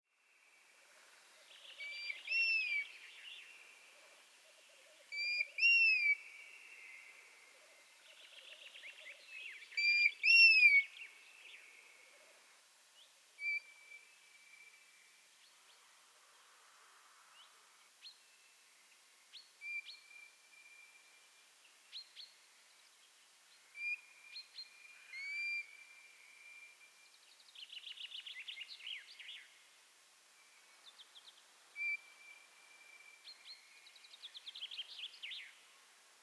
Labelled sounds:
European Golden Plover (Pluvialis apricaria)
- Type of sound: call, song
- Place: Tivedens National Park, Västergötland, Sweden
- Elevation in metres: 170
- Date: 2015-04-06 00:00